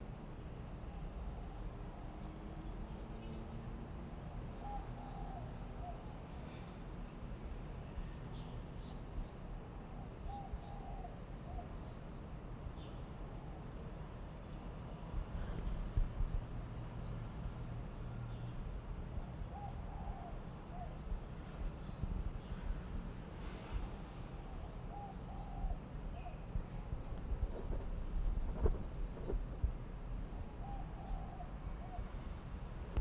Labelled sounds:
Spotted Dove (Spilopelia chinensis)
- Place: Zhongshan Art Park (near New Taipei), New Taipei City, Taiwan
- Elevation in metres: 0
- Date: 2022-06-30 05:24